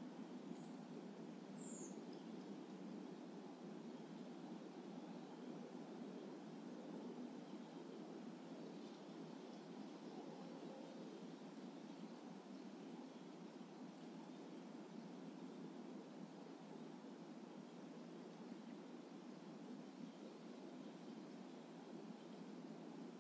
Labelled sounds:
Redwing (Turdus iliacus)
- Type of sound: call
- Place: Bobingen / Schwettinger -in Bayern, Germany
- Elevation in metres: 516
- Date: 2018-11-19